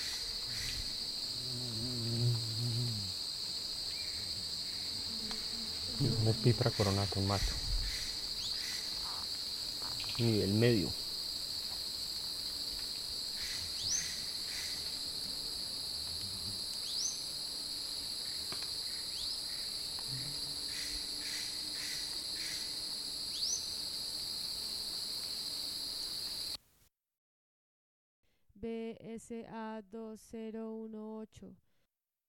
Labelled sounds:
Blue-crowned Manakin (Lepidothrix coronata)